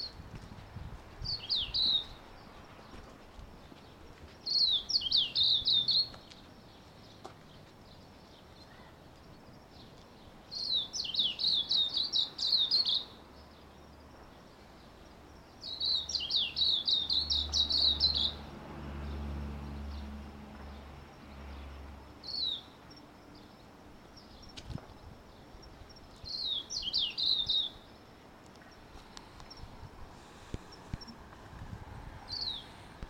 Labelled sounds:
Silvereye (Zosterops lateralis)
- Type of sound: song